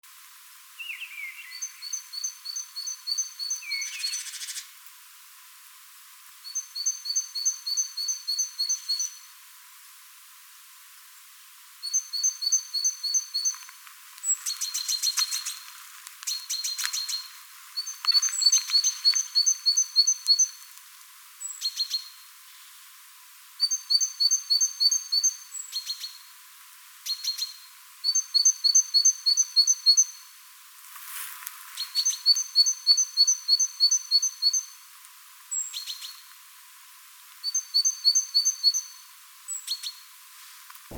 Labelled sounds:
Great Tit (Parus major)
- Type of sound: song
- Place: Urzhumka, Zvenigovsky District, Mari El Republic, Russian Federation
- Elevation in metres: 60
- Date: 2014-03-30 08:30